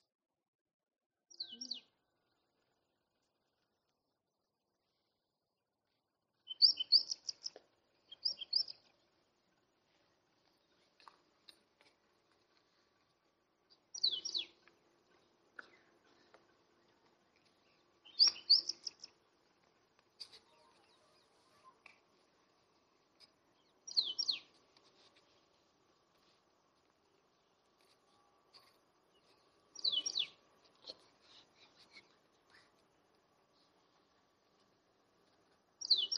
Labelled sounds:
White-browed Wagtail (Motacilla maderaspatensis)
- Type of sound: call, song
- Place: Pimprisekam, Jalgaon, Maharashtra, India
- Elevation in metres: 190
- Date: 2016-03-04